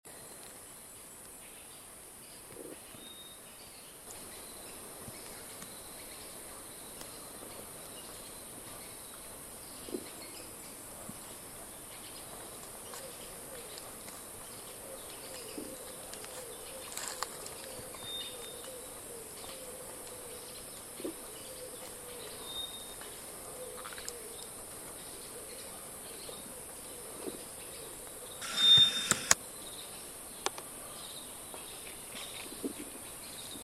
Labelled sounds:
Grey-capped Cicadabird (Edolisoma remotum)
- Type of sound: call
- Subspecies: saturatius
- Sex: female
- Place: Isaisao Resort near Suavanao, Isabel Province, Solomon Islands
- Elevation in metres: 90
- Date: 2014-09-17 09:30
- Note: Two female birds were chasing in mid-stratum of dense forest and giving this quiet chattering call which is nothing like I have ever heard from Cicadabird sensu late. The high pitched sharp single note may be Solomon's Pied Monarch